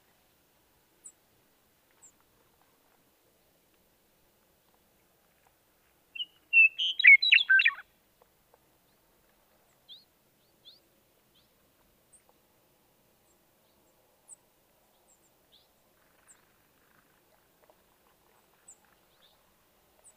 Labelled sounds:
Western Meadowlark (Sturnella neglecta)
- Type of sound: song